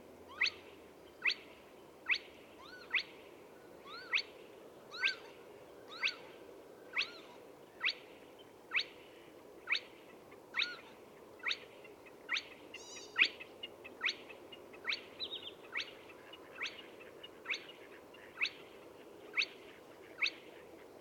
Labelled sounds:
Spotted Crake (Porzana porzana)
- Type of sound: song